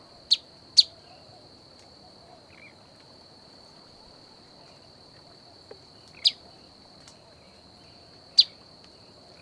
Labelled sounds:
Mangrove Warbler (Setophaga petechia)
- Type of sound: call
- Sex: female
- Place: Estero Santa Cruz, Sonora, Mexico
- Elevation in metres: 0
- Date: 2014-05-17 05:30
- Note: Natural vocalization from a female in Black Mangroves